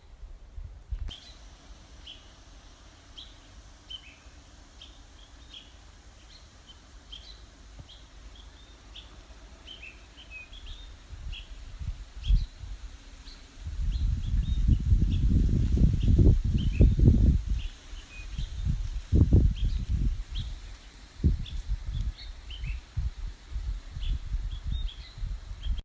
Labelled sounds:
Chestnut Bulbul (Hemixos castanonotus)